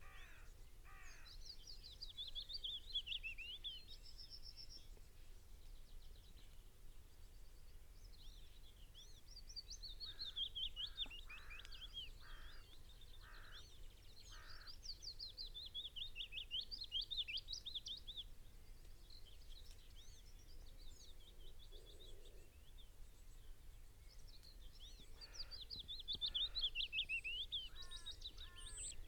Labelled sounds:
Willow Warbler (Phylloscopus trochilus)